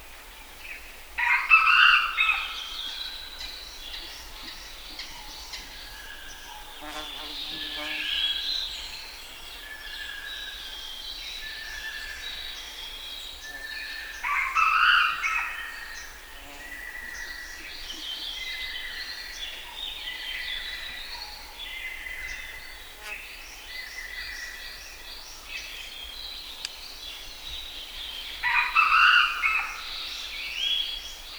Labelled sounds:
Red Junglefowl (Gallus gallus)
- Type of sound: call